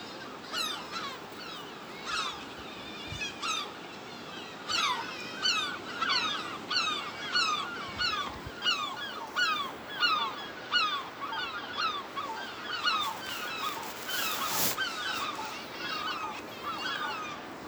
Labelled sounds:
European Herring Gull (Larus argentatus)
- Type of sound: call
- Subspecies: argenteus
- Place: Staithes, Redcar and Cleveland, England, United Kingdom
- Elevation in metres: 10
- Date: 2023-06-14 17:25